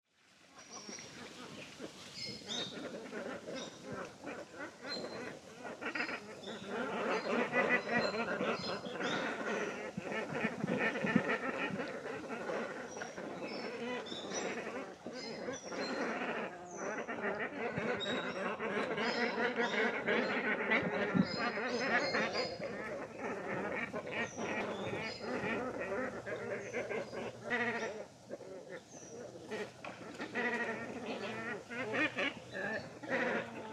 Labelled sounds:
Great Cormorant (Phalacrocorax carbo)
- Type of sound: call
- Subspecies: sinensis
- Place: Xisha Wetland, Chongming, Shanghai, China
- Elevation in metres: 0
- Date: 2021-02-06 09:30
- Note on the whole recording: Galaxy S10+